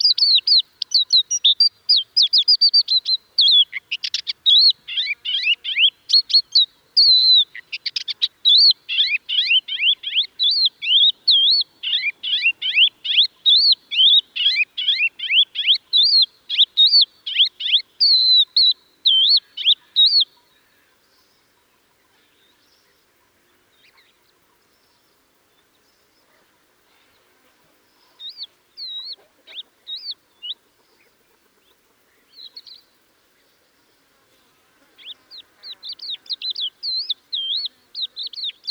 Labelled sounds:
Crested Lark (Galerida cristata)
- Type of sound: song